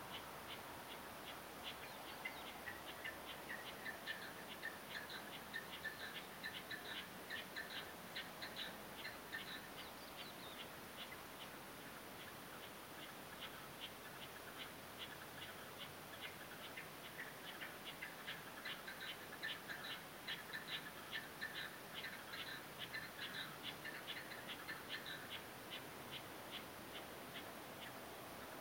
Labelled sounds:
Red-legged Partridge (Alectoris rufa)
- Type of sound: call
- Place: Monfragüe (near Serradilla), Cáceres, Extremadura, Spain
- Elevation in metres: 300
- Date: 2019-01-14 8:03